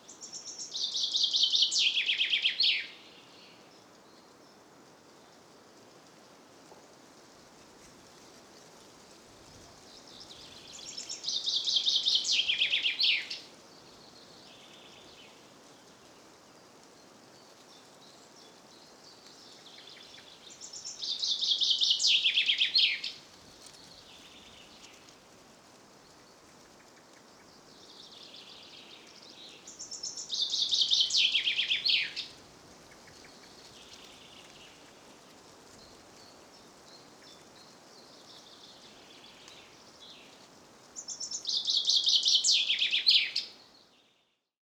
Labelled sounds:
Common Chaffinch (Fringilla coelebs)